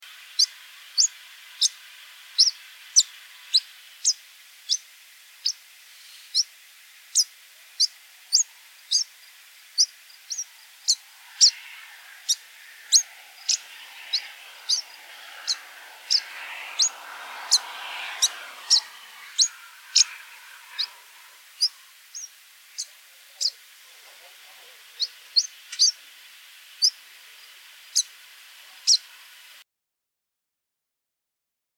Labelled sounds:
Pin-tailed Whydah (Vidua macroura)
- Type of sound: song
- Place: Agulhas Plains, Western Cape, South Africa
- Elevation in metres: 110
- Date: 2018-12-11 05:26